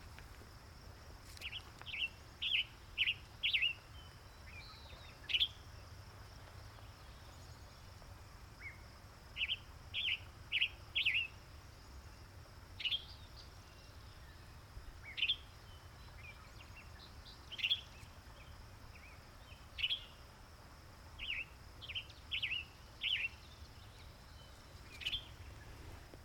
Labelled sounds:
Western Tanager (Piranga ludoviciana)
- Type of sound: call, song
- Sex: male
- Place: Bobcat Ridge Natural Area, Larimer County, Colorado, United States
- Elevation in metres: 1800
- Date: 2016-06-07 07:40
- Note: Scattered ponderosa pine in foothills